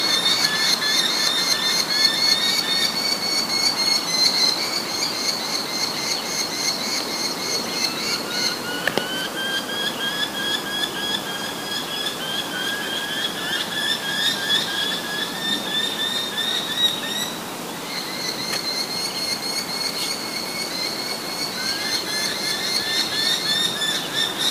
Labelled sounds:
Merlin (Falco columbarius)
- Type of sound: alarm call
- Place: Glen Valley Cemetery, United States
- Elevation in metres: 200
- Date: 2016-07-09 13:30